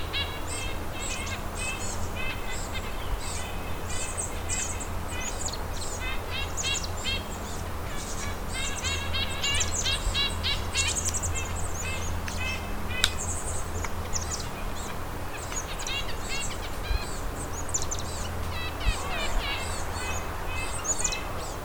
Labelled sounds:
Red-breasted Nuthatch (Sitta canadensis)
- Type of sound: call